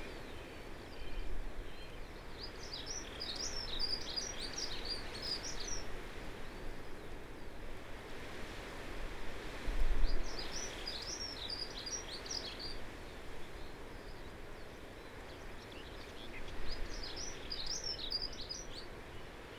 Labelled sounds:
Common Whitethroat (Curruca communis)
- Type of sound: song